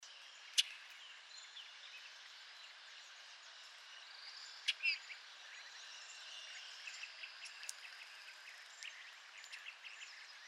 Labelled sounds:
Orchard Oriole (Icterus spurius)
- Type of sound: call, song
- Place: Presa Chiculi, Rio Yaqui, Sonora, Mexico
- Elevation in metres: 40
- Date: 2018-05-09 05:53
- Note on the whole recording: one-year-old male chucks, rattles/buzzes, song phrases, etc.; mp3 heavily filtered for noisy Rio Yaqui